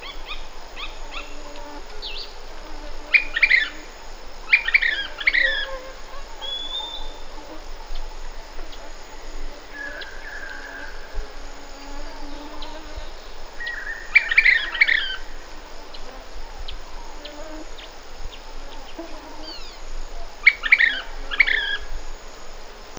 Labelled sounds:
Brown-crested Flycatcher (Myiarchus tyrannulus)
- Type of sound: canto